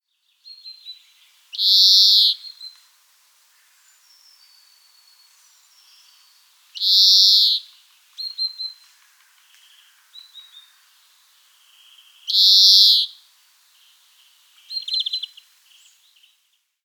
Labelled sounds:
European Greenfinch (Chloris chloris)
- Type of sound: song
- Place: Levanger, Levanger, Nord-Trøndelag, Norway
- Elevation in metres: 20
- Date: 2016-04-03 09:00